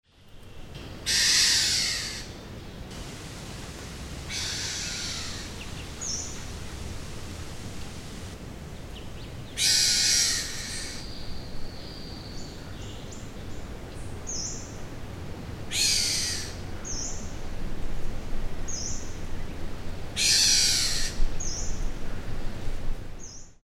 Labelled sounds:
Maroon Oriole (Oriolus traillii)
- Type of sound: call
- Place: Vilabouly District, Savannakhet Province, Laos
- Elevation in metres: 400
- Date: 2006-01-24
- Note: Dry evergreen forest